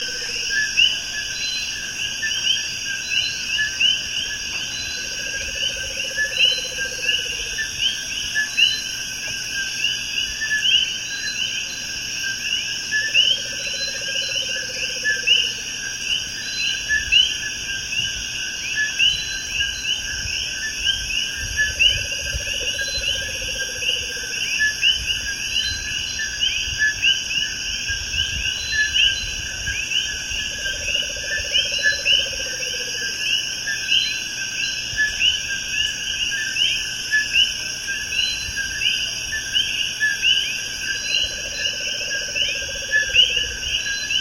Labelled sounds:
Puerto Rican Owl (Gymnasio nudipes)
- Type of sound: call
- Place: Arecibo Observatory, Puerto Rico
- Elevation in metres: 320
- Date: 2011-11-21 20:36
- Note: Natural vocalizations. Recorded at the upstairs Visiting Scientists Quarters at the Observatory in an area partially cleared but surrounded by thick forest. Coqui frogs and insects are also audible and are quite loud. Modifications to the file: cropped at the end. Equipment: Olympus LS-10